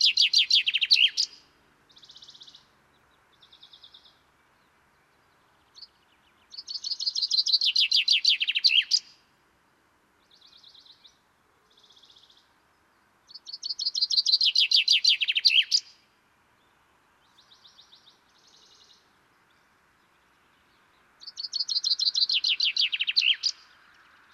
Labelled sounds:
Common Chaffinch (Fringilla coelebs)
- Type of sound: song